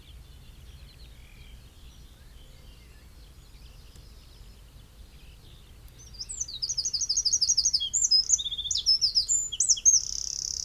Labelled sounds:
Eurasian Wren (Troglodytes troglodytes)
- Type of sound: song